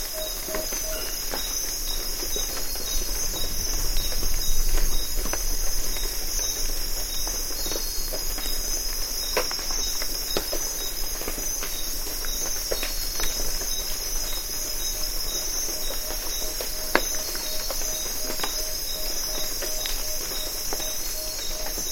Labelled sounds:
Tawny-bellied Screech Owl (Megascops watsonii)
- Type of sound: song